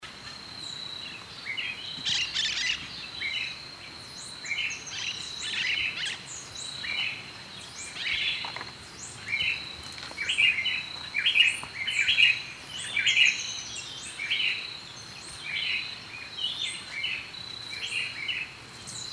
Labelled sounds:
Grey-breasted Wood Wren (Henicorhina leucophrys)
- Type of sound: song
- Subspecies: bangsi
- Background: Psittacara wagleri (call), Tangara heinei (song)
- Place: Magdalena: San Lorenzo ridge, Sierra Nevada de Santa Marta, Colombia
- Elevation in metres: 1450
- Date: 2007-02-23 06:53
- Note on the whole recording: Humid forest. Krabbe (2008) cut 18. Tape reference: B 171-178